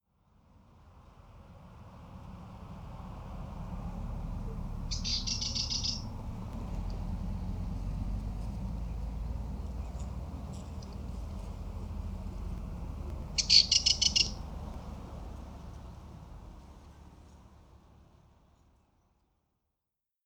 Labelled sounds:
Sardinian Warbler (Curruca melanocephala)
- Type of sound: call
- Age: adult
- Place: Rossano, Province of Cosenza, Calabria, Italy
- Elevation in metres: 70
- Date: 2022-04-04 17:07